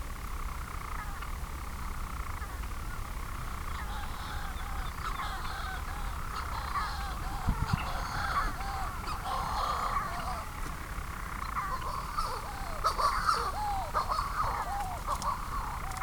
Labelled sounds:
Manx Shearwater (Puffinus puffinus)
- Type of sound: call, flight call, song
- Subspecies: puffinus
- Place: Marloes and St. Brides, Pembrokeshire, Wales, United Kingdom
- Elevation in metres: 30
- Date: 2016-05-16 04:00